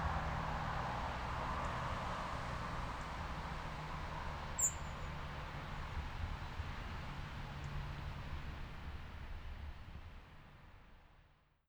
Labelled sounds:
European Robin (Erithacus rubecula)
- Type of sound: call